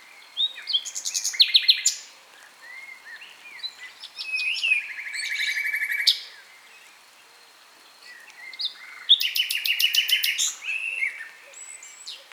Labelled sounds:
Common Nightingale (Luscinia megarhynchos)
- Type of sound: song